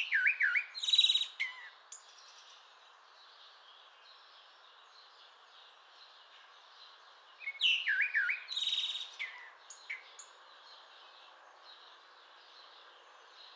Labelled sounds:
Blue Mockingbird (Melanotis caerulescens)
- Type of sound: song